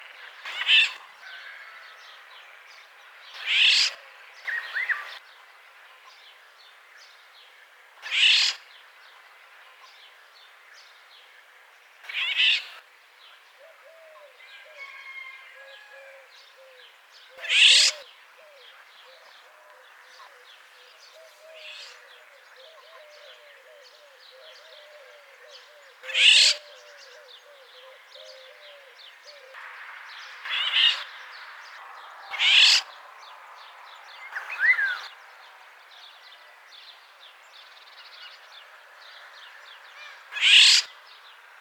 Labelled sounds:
Eurasian Golden Oriole (Oriolus oriolus)
- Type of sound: call, song
- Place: Italy San Donato, Albinia, Grosseto, Italy
- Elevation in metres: 0
- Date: 2010-06-27 05:30